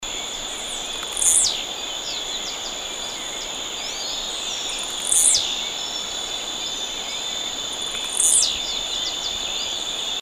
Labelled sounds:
Blue-black Grassquit (Volatinia jacarina)
- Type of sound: song
- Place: RPPN Serra Bonita, Camacan, Bahia, Brazil
- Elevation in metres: 400
- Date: 2009-01-21 9:55